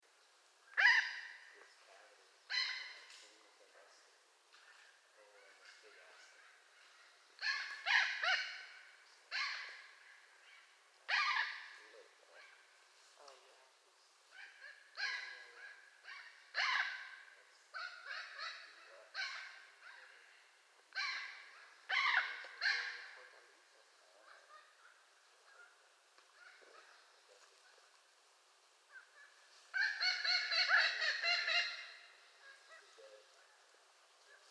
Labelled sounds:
Thick-billed Parrot (Rhynchopsitta pachyrhyncha)
- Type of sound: call
- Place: Cerro Cinco Millas, near Madera, Chihuahua, Mexico
- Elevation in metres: 2700
- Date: 2021-08-11 09:21
- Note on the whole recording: calls from multiple birds around a small colony on Cerro Las Garrochas; perched and in flight; interval shortened at 1:28, not seen, then calling in flight; shortened at 2:02, two single birds perched about 10 m apart, taking off at the same time near the end; shortened at 4:00 and 4:37; shortened at 5:29 for two in flight; at 5:35 for two going back and forth